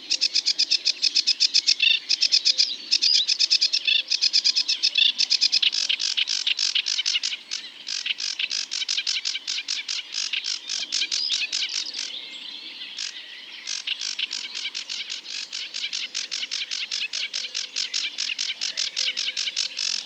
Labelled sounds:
Sedge Warbler (Acrocephalus schoenobaenus)
- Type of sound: song